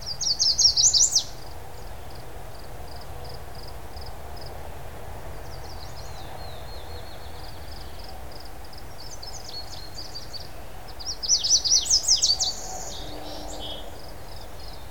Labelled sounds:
Chestnut-sided Warbler (Setophaga pensylvanica)
- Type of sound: song